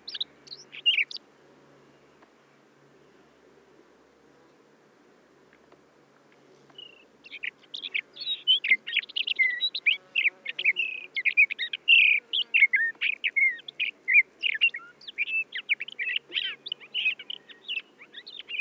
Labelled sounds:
Sage Thrasher (Oreoscoptes montanus)
- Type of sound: song